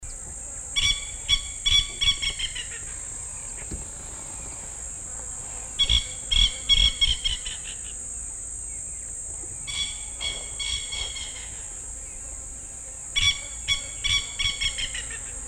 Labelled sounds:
Coqui Francolin (Campocolinus coqui)
- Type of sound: call
- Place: Hwange, Matabeleland North Province, Zimbabwe
- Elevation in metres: 1000
- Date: 2017-09-23 07:30